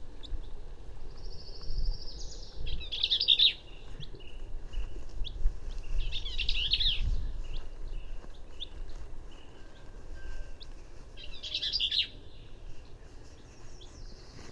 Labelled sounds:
Bell's Vireo (Vireo bellii)